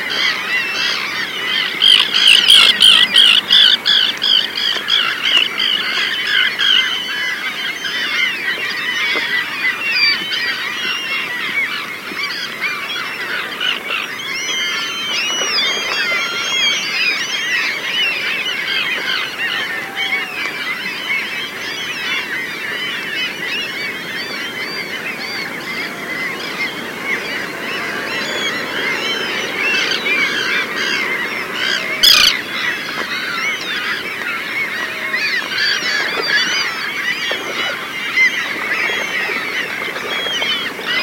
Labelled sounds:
Common Tern (Sterna hirundo)